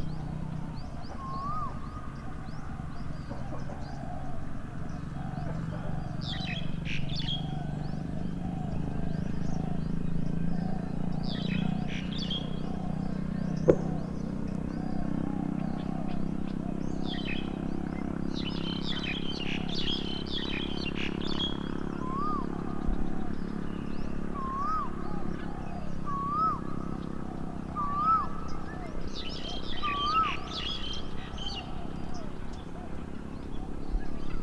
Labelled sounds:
Asian Koel (Eudynamys scolopaceus)
- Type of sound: song